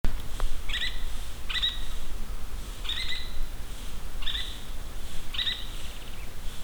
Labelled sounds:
Yellow-fronted Woodpecker (Melanerpes flavifrons)
- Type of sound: flight call
- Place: Derrubadas, Derrubadas, Rio Grande do Sul, Brazil
- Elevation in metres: 420
- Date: 2009-09-25 00:00